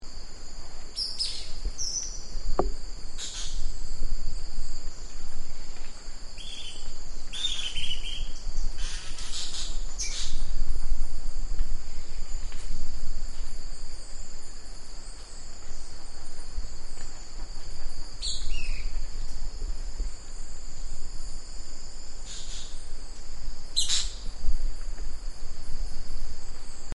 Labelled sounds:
Round-tailed Manakin (Ceratopipra chloromeros)
- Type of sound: call, song
- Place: Manu Learning Center, Madre de Dios, Peru
- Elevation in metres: 500
- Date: 2011-07-09 11:20
- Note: Buzzes and whistles on lekking ground - a long horizontal tree branch ~6m off the ground. Habitat is advanced secondary forest